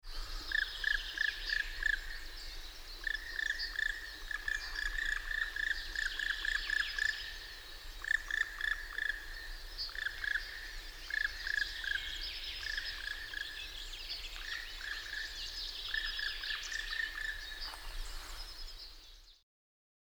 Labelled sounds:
Black Woodpecker (Dryocopus martius)
- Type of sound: flight call
- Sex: female, male
- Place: Gmina Iłowo-Osada (near Iłowo-Osada), działdowski, warmińsko-mazurskie, Poland
- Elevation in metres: 140
- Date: 2017-04-08 09:00